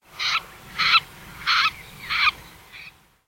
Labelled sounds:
Common Snipe (Gallinago gallinago)
- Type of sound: call
- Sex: female
- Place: Biebrza Marshes, Dluga Luka, Poland
- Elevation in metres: 100
- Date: 2009-04-29 07:00